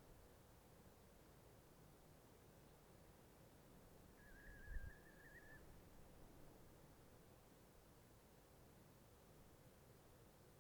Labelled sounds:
Western Barn Owl (Tyto alba)
- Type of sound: call